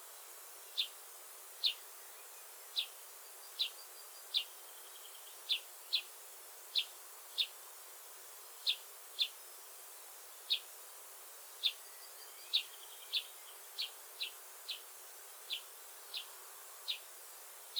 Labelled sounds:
Eurasian Tree Sparrow (Passer montanus)